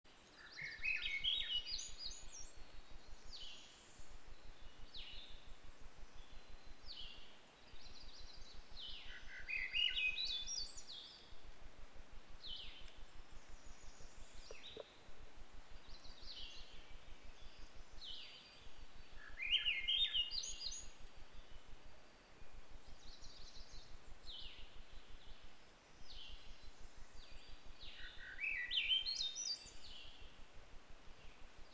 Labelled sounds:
Swainson's Thrush (Catharus ustulatus)
- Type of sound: song
- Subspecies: swainsoni
- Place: Watson Township (near Warren), Warren County, Pennsylvania, United States
- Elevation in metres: 550
- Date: 2019-07-15 11:00